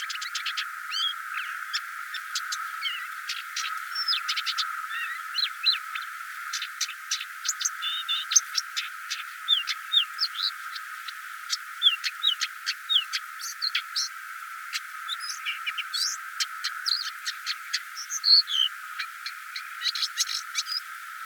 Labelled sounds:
Blyth's Reed Warbler (Acrocephalus dumetorum)
- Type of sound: song